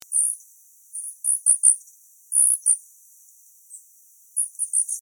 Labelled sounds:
Golden-crowned Tanager (Iridosornis rufivertex)
- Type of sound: call
- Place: Acanama, Loja, Ecuador
- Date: 2007-12-20 10:50